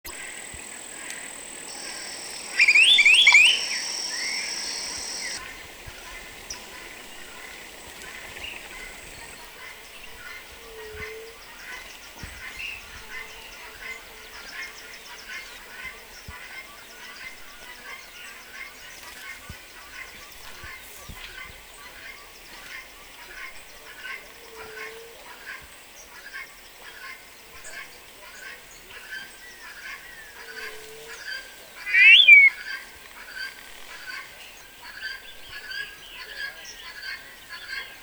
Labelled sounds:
Helmeted Manakin (Antilophia galeata)
- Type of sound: song
- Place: Sacramento, Minas Gerais, Brazil
- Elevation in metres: 1300
- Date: 2012-09-15 10:35